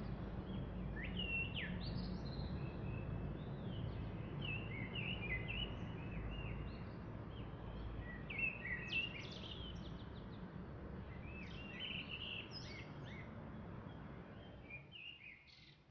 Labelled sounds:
Great Thrush (Turdus fuscater)